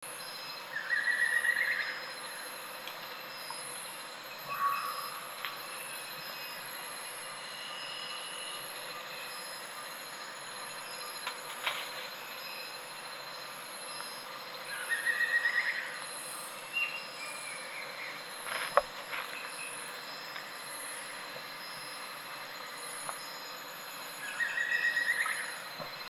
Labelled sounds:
Amazonian Barred Woodcreeper (Dendrocolaptes certhia)
- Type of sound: song
- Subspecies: juruanus
- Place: Manoel Urbano, State of Acre, Brazil
- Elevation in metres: 240
- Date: 2017-07-24 07:00
- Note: FCF 2694